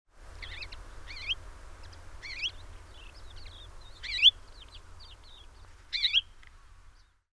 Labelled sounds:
Crested Lark (Galerida cristata)
- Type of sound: flight call
- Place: Schipgatduinen, Koksijde, Belgium
- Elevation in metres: 10
- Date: 2021-03-02 11:00